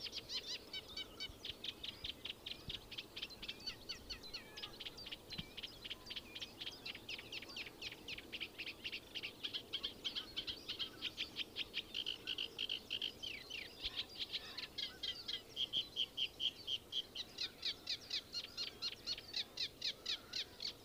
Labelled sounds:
Eurasian Reed Warbler (Acrocephalus scirpaceus)
- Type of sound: song